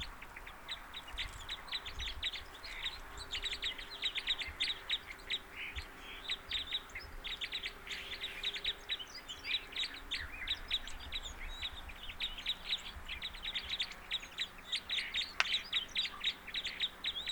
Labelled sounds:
Red Crossbill (Loxia curvirostra)